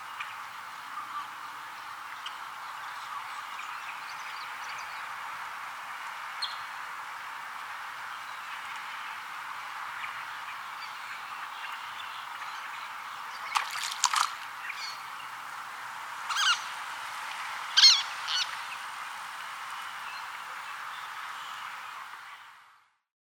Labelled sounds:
Least Tern (Sternula antillarum)
- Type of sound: flight call, splash
- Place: Viera Wetlands, Florida, United States
- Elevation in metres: 10
- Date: 2014-04-17 09:59
- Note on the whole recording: single bird hunting over freshwater marsh, it hovered in front of me towards the end of the recording and then dove (made splash) in the water